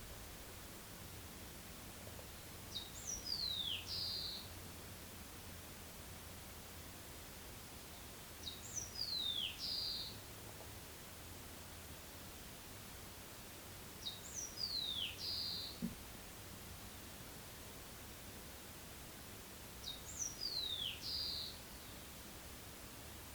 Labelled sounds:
Rufous-collared Sparrow (Zonotrichia capensis)
- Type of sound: song